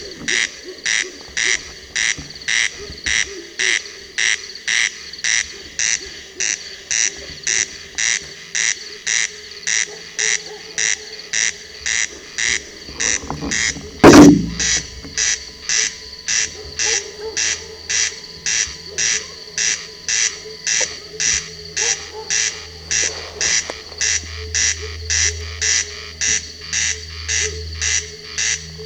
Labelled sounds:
Corn Crake (Crex crex)
- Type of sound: song
- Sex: male
- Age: adult
- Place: Arrondissement de Castellane (near Thorame-Haute), Alpes-de-Haute-Provence, Provence-Alpes-Côte d'Azur, France
- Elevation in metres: 1400
- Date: 2021-07-07 23:04
- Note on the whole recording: Deux mâles chanteurs en simultané